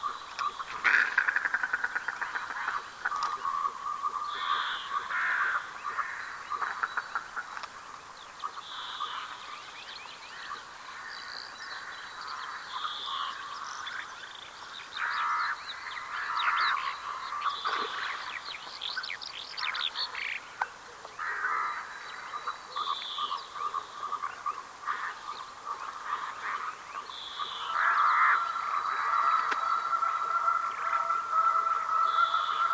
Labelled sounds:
Common Merganser (Mergus merganser)
- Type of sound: song